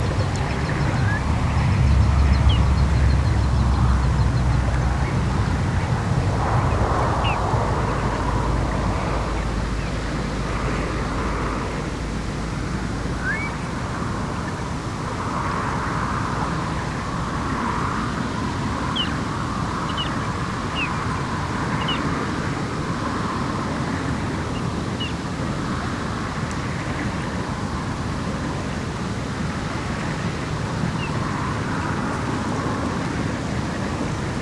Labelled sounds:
Ruddy Turnstone (Arenaria interpres)
- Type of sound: nocturnal flight call
- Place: Ireland (near Ballyvoge), Cork, County Cork, Ireland
- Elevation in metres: 50
- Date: 2021-09-12 04:30